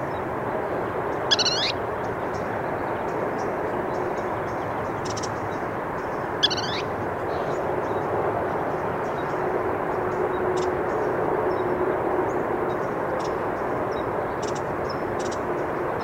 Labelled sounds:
Thick-billed Kingbird (Tyrannus crassirostris)
- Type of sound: call